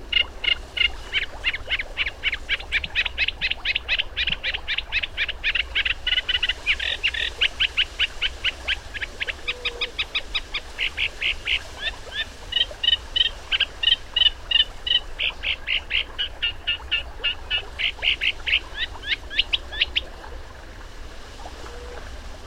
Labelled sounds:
Eurasian Reed Warbler (Acrocephalus scirpaceus)